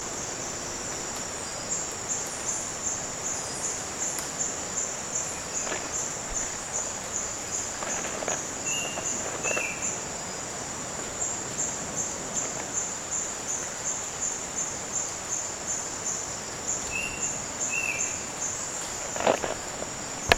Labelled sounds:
Blue-chested Hummingbird (Polyerata amabilis)
- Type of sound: song
- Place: La Chocoana, Guachalito, Nuquí, Chocó, Colombia
- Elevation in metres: 30
- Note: In primary forest. With a tanager flock in the background